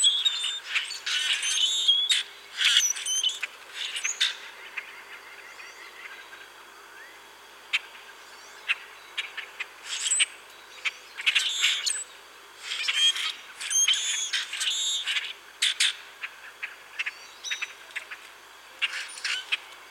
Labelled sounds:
Common Grackle (Quiscalus quiscula)